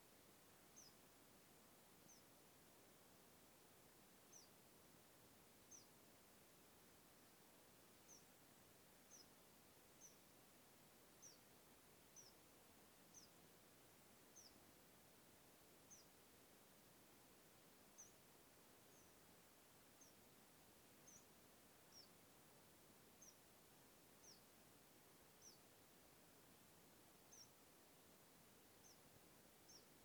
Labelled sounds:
Yellow-browed Warbler (Phylloscopus inornatus)
- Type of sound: call